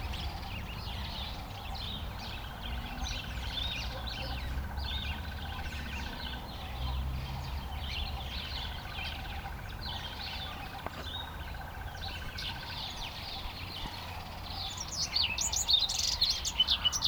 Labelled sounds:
Yellow Canary (Crithagra flaviventris)
- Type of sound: song